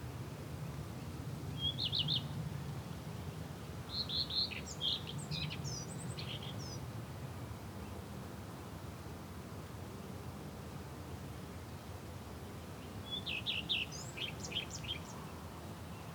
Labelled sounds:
Common Redstart (Phoenicurus phoenicurus)
- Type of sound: song